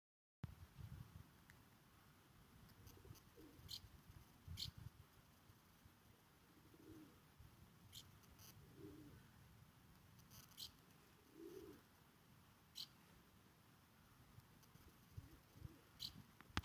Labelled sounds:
Common House Martin (Delichon urbicum)
- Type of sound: call
- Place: Capolona (near Campitreggi), Province of Arezzo, Tuscany, Italy
- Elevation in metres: 300
- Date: 2022-08-29 15:00